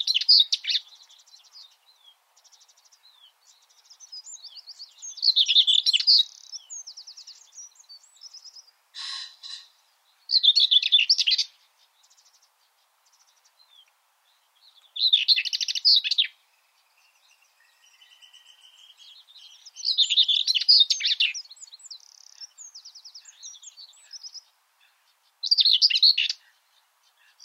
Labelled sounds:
Common Whitethroat (Curruca communis)
- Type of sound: song